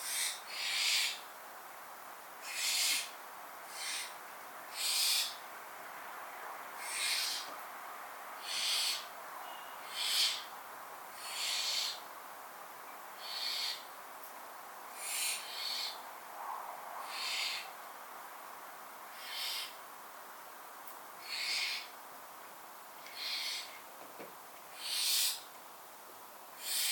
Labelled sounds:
Western Barn Owl (Tyto alba)